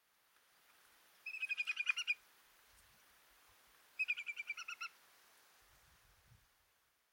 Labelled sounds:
Eurasian Whimbrel (Numenius phaeopus)
- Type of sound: flight call
- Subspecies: phaeopus
- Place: Ngalou, Palmarin, Fatick, Senegal
- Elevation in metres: 10
- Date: 2016-08-20 17:30
- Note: 3 birds flying past, calling twice in this cut